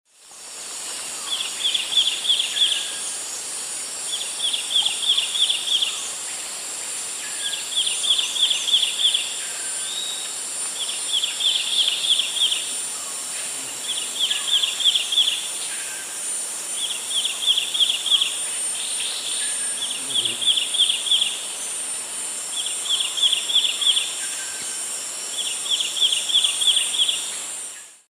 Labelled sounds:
Lemon-chested Greenlet (Hylophilus thoracicus)
- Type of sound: song
- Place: Pastaza: Kapawi area, left bank Río Pastaza, Ecuador
- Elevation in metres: 250